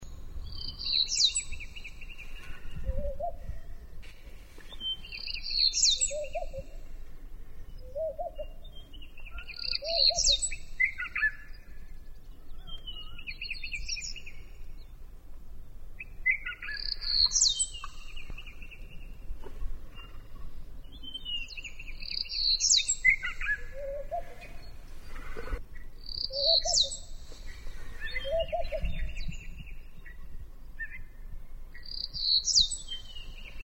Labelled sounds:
Cinnamon-breasted Bunting (Emberiza tahapisi)
- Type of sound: call
- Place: Mapungubwe National Park, South Africa
- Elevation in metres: 515
- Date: 2011-01-18 10:35